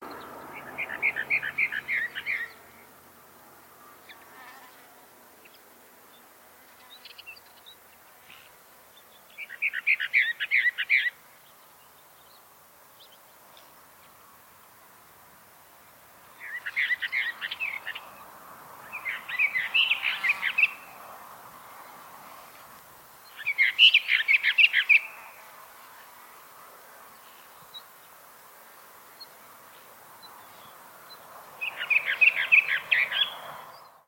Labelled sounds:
Western Orphean Warbler (Curruca hortensis)
- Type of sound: song
- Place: Ait Oufella, Khenifra Province, Meknes-Tafilalet, Morocco
- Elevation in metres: 1700
- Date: 2012-04-28 06:00